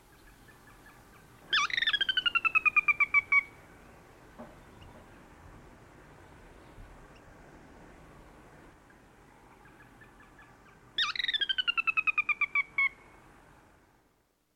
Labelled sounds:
Sora (Porzana carolina)
- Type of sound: call
- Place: Pitt Meadows, Greater Vancouver, British Columbia, Canada
- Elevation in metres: 10
- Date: 1984-06-01 09:00